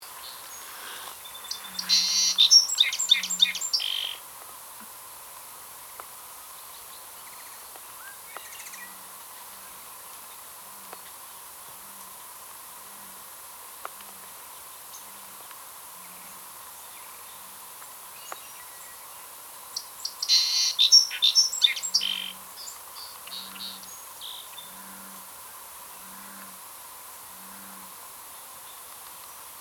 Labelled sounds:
Song Sparrow (Melospiza melodia)
- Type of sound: song
- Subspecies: fallax
- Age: adult
- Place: Imperial National Wildlife Refuge, Yuma County, Arizona, United States
- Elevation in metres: 60
- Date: 2021-04-14 08:30
- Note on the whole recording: About 10m away in tamarisk scrub mixed with mesquite and marsh